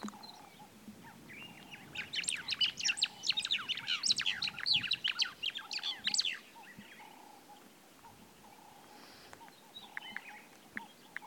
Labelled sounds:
White-browed Sparrow-Weaver (Plocepasser mahali)
- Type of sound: call
- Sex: male, uncertain
- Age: adult
- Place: Middelpoort, Bloemfontein, Free State, South Africa
- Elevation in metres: 1400
- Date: 2022-09-02 07:30